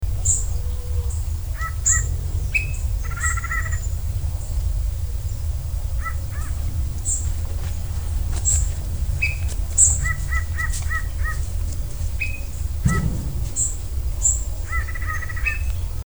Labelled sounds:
Planalto Slaty Antshrike (Thamnophilus pelzelni)
- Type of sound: song
- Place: Ponte Amarela (near Analândia), Analândia, São Paulo, Brazil
- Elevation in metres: 700
- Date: 2018-09-18 07:00